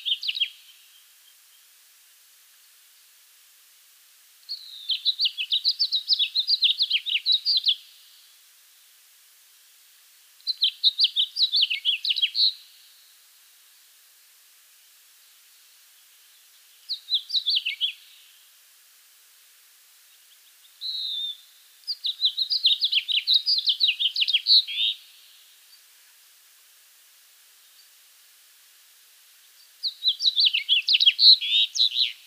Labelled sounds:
House Finch (Haemorhous mexicanus)